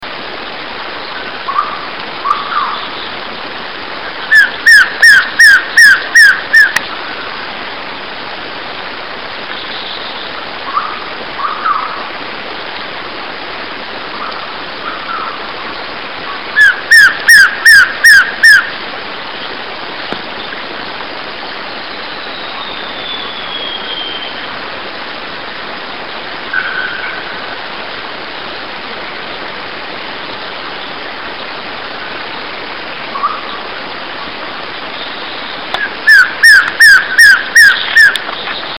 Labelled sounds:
White-bearded Antshrike (Biatas nigropectus)
- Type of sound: call
- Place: Parque Nacional da Serra do Itajaí, Brazil
- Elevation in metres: 300
- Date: 2007-09-29 9:25